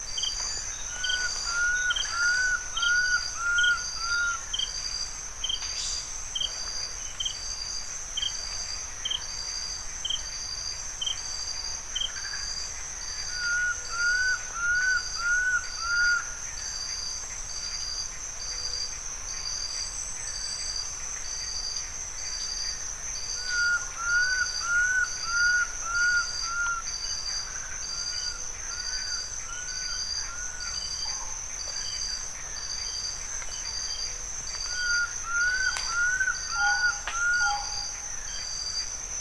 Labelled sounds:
Fasciated Antshrike (Cymbilaimus lineatus)